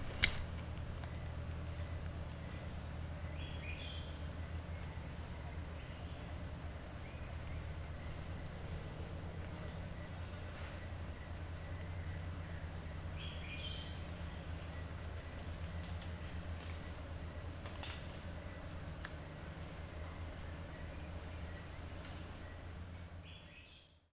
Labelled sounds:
Sakhalin Leaf Warbler (Phylloscopus borealoides)
- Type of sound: call